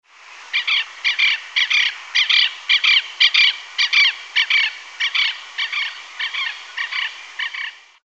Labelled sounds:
Southern Lapwing (Vanellus chilensis)
- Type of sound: song
- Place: PN Lago Puelo, Chubut, Argentina